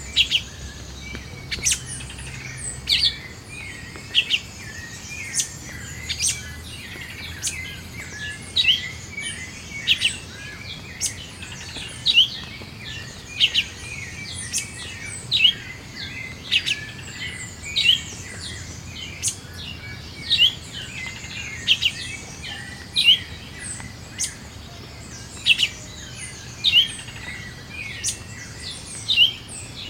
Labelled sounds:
Lemon-rumped Tanager (Ramphocelus icteronotus)
- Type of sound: dawn song